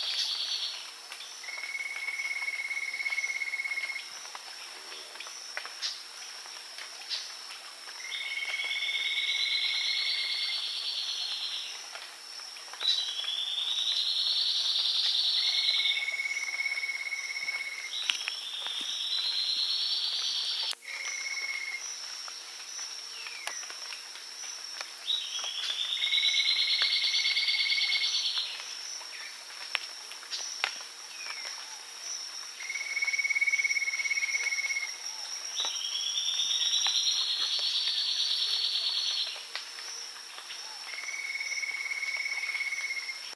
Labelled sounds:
Trilling Gnatwren (Ramphocaenus melanurus)